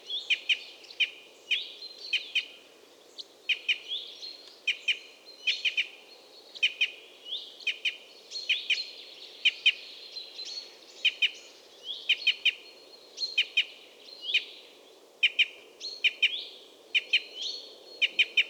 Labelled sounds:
Red Crossbill (Loxia curvirostra)